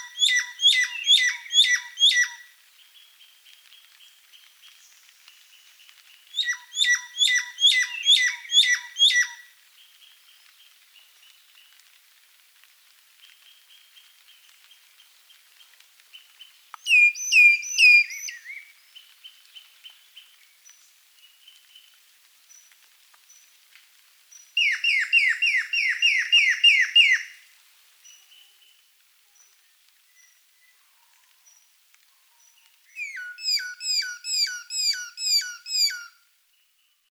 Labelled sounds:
Subtropical Cacique (Cacicus uropygialis)
- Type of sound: song